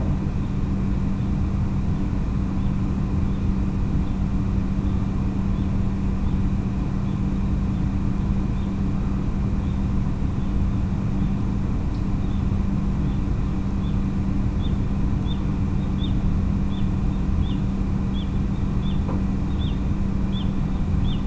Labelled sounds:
Little Ringed Plover (Charadrius dubius)
- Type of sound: nocturnal flight call
- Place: Skanörs södra stadspark, Vellinge Municipality, Skåne län, Sweden
- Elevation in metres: 0
- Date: 2020-08-29 03:09